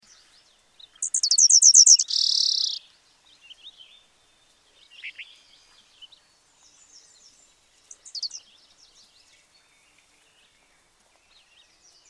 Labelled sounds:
Golden-winged Warbler (Vermivora chrysoptera)
- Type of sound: song
- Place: Cramer Road, Lake Co., Minnesota, United States
- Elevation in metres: 420
- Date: 2012-06-06 12:45
- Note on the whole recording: natural vocalization from a male bird high in a large alder bush, after interacting with a neighboring male